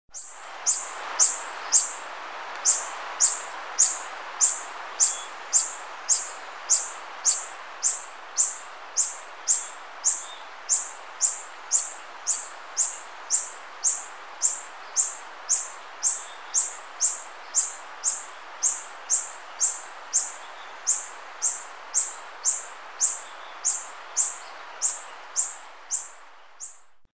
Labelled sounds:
Yellow-throated Bush Tanager (Chlorospingus flavigularis)
- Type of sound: dawn song
- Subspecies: marginatus
- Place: Pichincha: Mindo area, Ecuador
- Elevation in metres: 1400